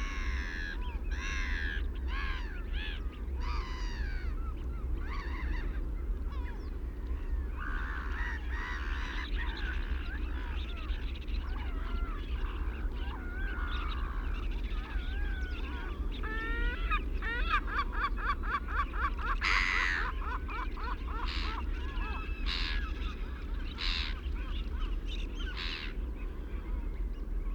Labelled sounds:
Black-headed Gull (Chroicocephalus ridibundus)